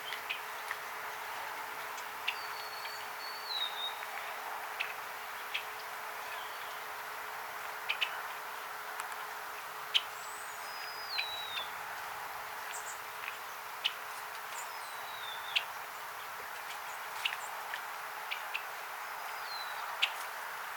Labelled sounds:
Red-winged Blackbird (Agelaius phoeniceus)
- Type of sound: song